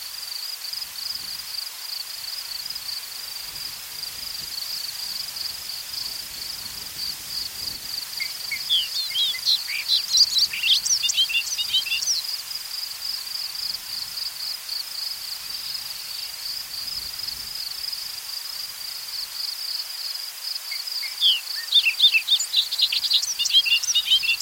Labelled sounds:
Bobolink (Dolichonyx oryzivorus)
- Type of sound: song